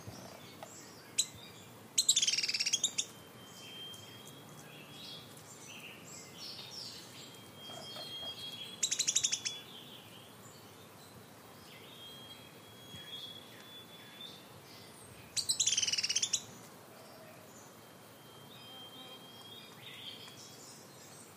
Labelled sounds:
Mottle-cheeked Tyrannulet (Phylloscartes ventralis)
- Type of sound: song
- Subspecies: ventralis
- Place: Pico da Caledônia, Nova Friburgo, RJ, Brazil
- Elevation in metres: 1800
- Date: 2015-10-14 12:00
- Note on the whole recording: calls and wing noise